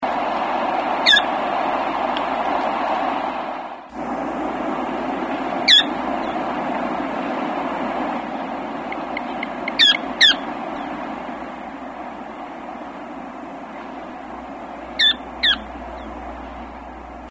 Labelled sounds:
Tschudi's Tapaculo (Scytalopus acutirostris)
- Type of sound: call
- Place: Junín: Satipo road 3500 m, Peru
- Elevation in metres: 3500
- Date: 2000-05-22 13:30
- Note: First natural, then after playback. Scrub with Chusquea bamboo, Baccharis and some Rubus